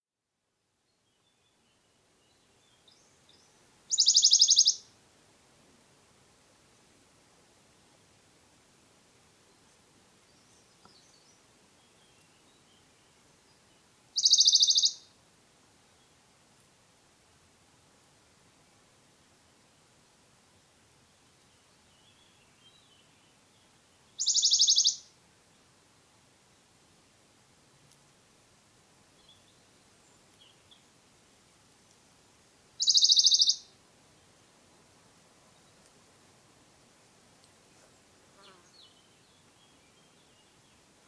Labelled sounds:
Western Bonelli's Warbler (Phylloscopus bonelli)
- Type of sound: song
- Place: Montagna dei Fiori, TE, Italy
- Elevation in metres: 1100
- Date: 2019-05-25 11:00
- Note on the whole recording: Singing from a rocky slope